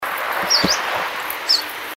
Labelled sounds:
Hume's Leaf Warbler (Phylloscopus humei)
- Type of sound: call
- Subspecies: humei
- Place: Sultanpur Bird Sanctuary, India
- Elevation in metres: 220
- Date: 2012-11-02 14:00
- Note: Several of these seen here